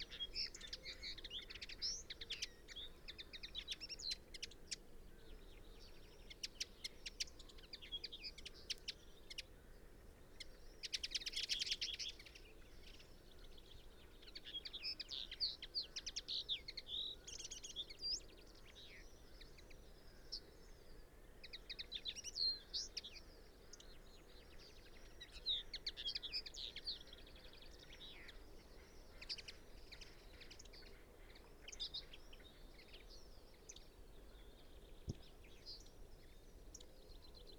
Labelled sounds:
Common Linnet (Linaria cannabina)